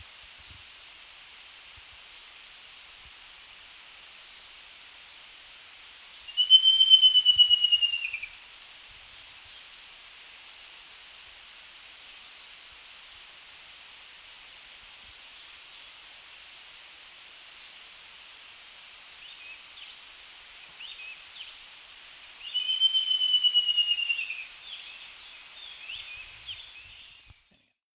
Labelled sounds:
Slaty-crowned Antpitta (Grallaricula nana)
- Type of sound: song